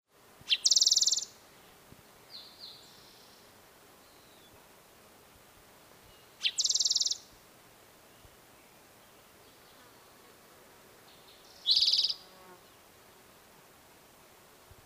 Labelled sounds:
Spotted Towhee (Pipilo maculatus)
- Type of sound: song
- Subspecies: montanus
- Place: Reef Campground, Carr Canyon, Cochise, County, Arizona, United States
- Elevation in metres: 2100
- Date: 2010-08-15 08:03